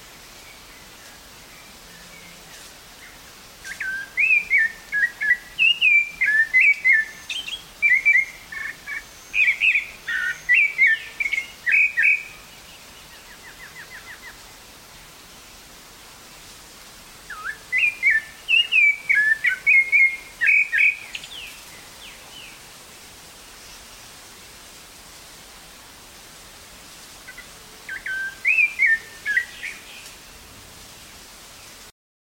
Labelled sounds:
Rufous-bellied Thrush (Turdus rufiventris)
- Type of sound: song